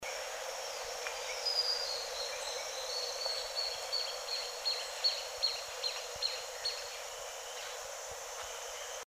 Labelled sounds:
Pied Puffbird (Notharchus tectus)
- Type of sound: song
- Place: Itaituba, Para, Brazil
- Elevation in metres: 70
- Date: 2012-10-02 09:00